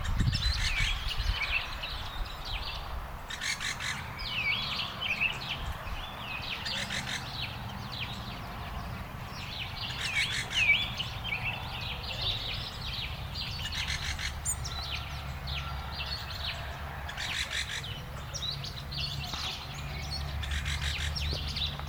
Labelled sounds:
Cardinal Woodpecker (Dendropicos fuscescens)
- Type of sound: call